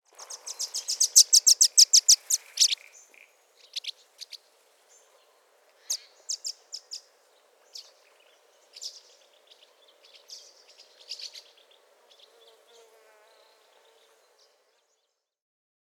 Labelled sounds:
Tree Martin (Petrochelidon nigricans)
- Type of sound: call
- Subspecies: nigricans
- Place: Lune River, Huon Valley Council, Tasmania, Australia
- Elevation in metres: 50
- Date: 2020-11-18 08:00